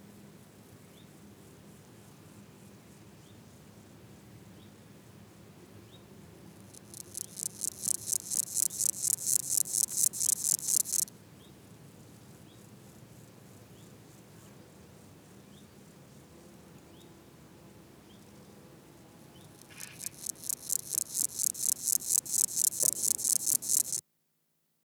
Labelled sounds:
Meadow Grasshopper (Pseudochorthippus parallelus)
- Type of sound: calling song